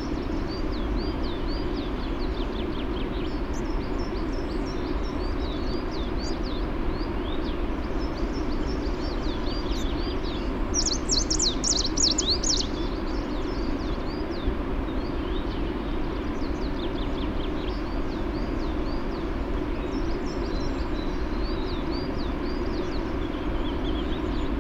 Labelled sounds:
Green Warbler (Phylloscopus nitidus)
- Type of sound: song